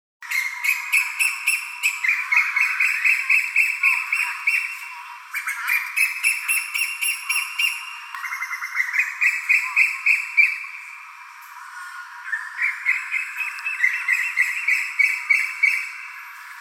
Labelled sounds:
Asian Koel (Eudynamys scolopaceus)
- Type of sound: call
- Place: Shenzhen, Guangdong, China
- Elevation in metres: 130
- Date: 2023-05-28 19:42